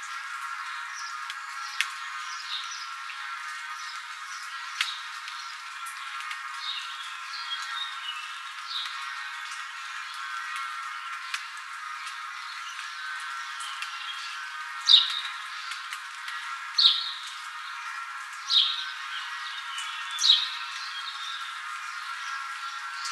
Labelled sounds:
House Sparrow (Passer domesticus)
- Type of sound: song